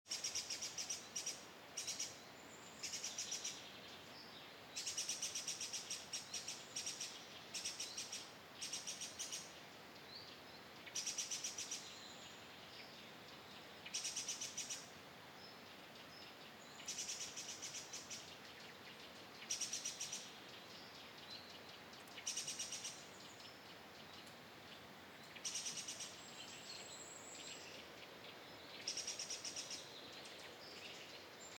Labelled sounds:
Song Thrush (Turdus philomelos)
- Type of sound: alarm call
- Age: adult
- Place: San Giovanni in Fiore, Province of Cosenza, Calabria, Italy
- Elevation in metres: 1300
- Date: 2023-05-28 13:03